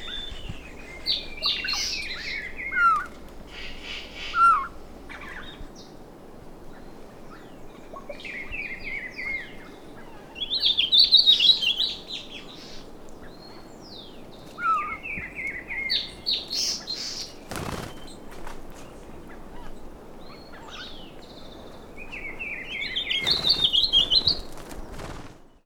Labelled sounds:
Brown-capped Vireo (Vireo leucophrys)
- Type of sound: song